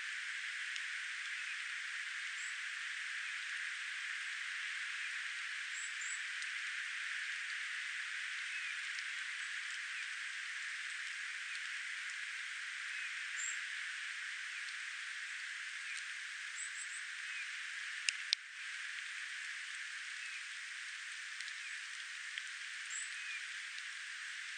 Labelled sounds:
Goldcrest (Regulus regulus)
- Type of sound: call